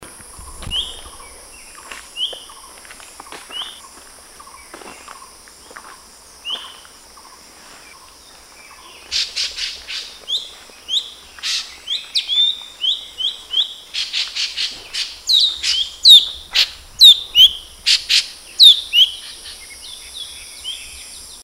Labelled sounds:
Ashy Drongo (Dicrurus leucophaeus)
- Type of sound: song
- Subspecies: bondi
- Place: Kaeng Krachan National Park, Panoenthung Campsite, Km 30-32, Phetchaburi, Thailand
- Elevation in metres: 915
- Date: 2012-01-25